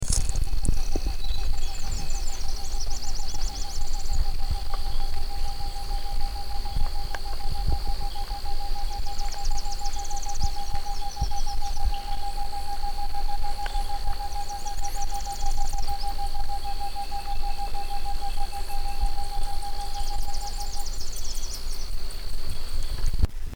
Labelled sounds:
Rufescent Screech Owl (Megascops ingens)
- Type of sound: song
- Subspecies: colombianus
- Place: Mindo, Pichincha, Ecuador
- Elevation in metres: 1400
- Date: 2005-06-01 6:30